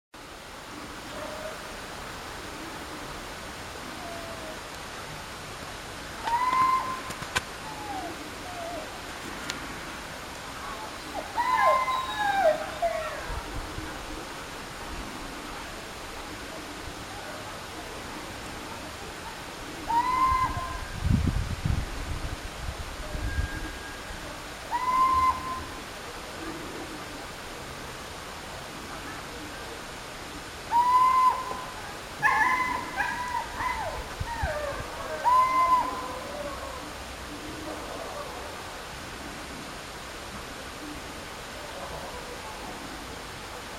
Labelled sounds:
Little Owl (Athene noctua)
- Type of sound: song
- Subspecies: indigena
- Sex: male
- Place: Toky, Pidvolochys'kyi district, Ternopil's'ka oblast, Ukraine
- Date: 2017-02-23 18:57
- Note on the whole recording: male singing on a pole